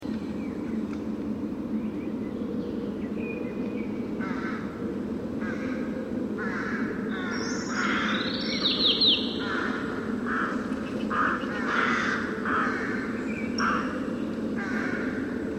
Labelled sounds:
Rook (Corvus frugilegus)
- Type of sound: flight call, song
- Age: adult
- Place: Bellecombe - Gaite (near Lyon), Rhône, Auvergne-Rhône-Alpes, France
- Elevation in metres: 170
- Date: 2020-04-12 07:00
- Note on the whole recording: En vol et posé dans des platanes